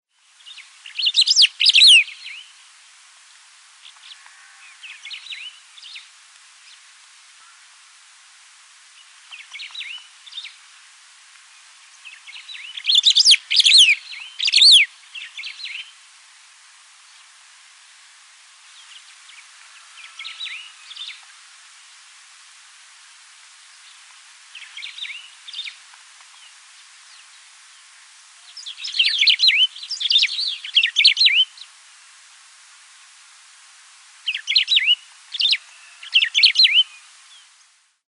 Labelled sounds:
Black-throated Saltator (Saltatricula atricollis)
- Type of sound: song
- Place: Fazenda Baixo da Lasca, Minas Gerais, Brazil
- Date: 2001-07-19